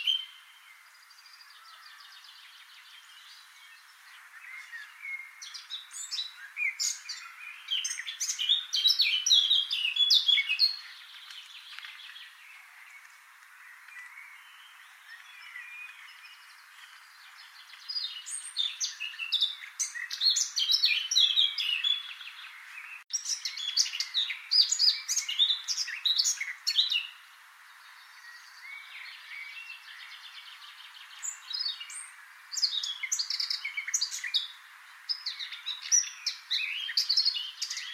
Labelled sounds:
Eurasian Blackcap (Sylvia atricapilla)
- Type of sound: song